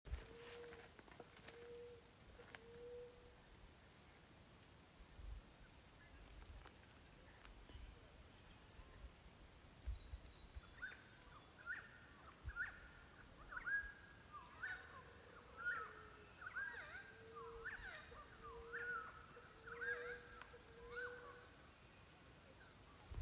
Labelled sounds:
Pacific Emerald Dove (Chalcophaps longirostris)
- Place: Kakadu, West Arnhem Region, Northern Territory, Australia
- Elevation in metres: 50
- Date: 2023-06-26 09:00